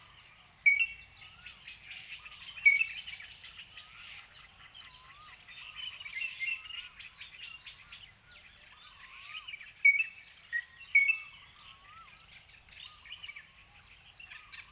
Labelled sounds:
Greater Racket-tailed Drongo (Dicrurus paradiseus)
- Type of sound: call, song
- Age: adult
- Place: Kaeng Krachan. Nana Resort and adjacent farmland, Thailand
- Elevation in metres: 60
- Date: 2023-02-13 08:25